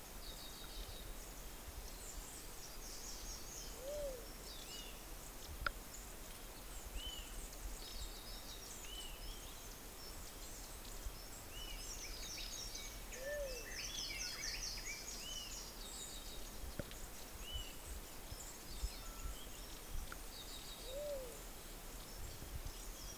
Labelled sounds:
Tolima Dove (Leptotila conoveri)